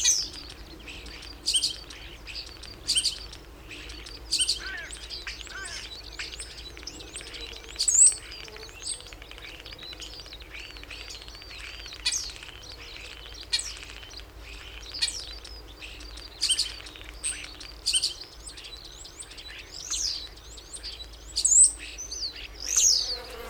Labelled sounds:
Common Starling (Sturnus vulgaris)
- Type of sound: song